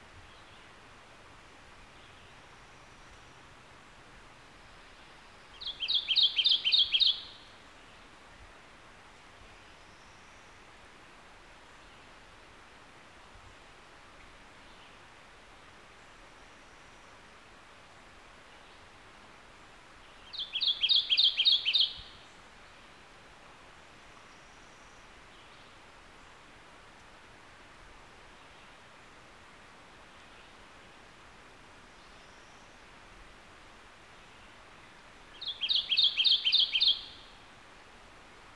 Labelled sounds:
Kentucky Warbler (Geothlypis formosa)
- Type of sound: song